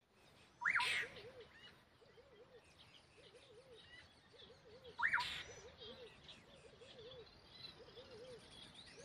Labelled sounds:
Black-headed Gonolek (Laniarius erythrogaster)
- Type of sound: duet, song
- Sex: female, male
- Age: adult
- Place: Speke Bay Lodge, Tanzania
- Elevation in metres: 1100
- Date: 2023-01-26 17:05